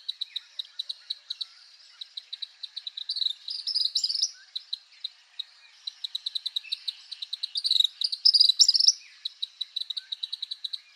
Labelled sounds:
Tropical Kingbird (Tyrannus melancholicus)
- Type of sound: dawn song